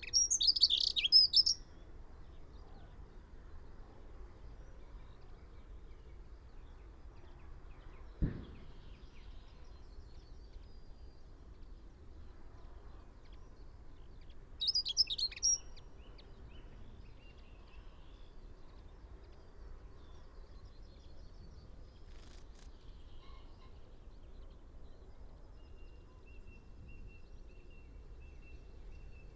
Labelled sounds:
Dunnock (Prunella modularis)
- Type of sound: song